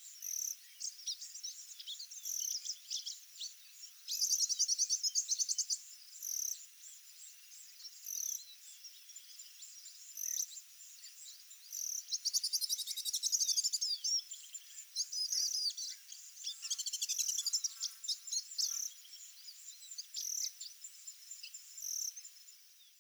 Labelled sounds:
Pin-tailed Whydah (Vidua macroura)
- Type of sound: song